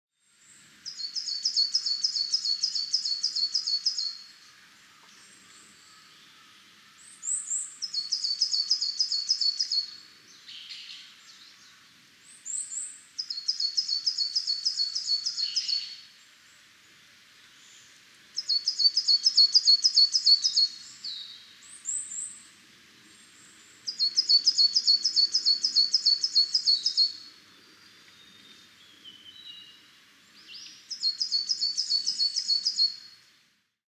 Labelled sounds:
Japanese Tit (Parus minor)
- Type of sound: song
- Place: Mi-ike, Miyazaki Prefecture, Japan
- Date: 2015-05-23 12:00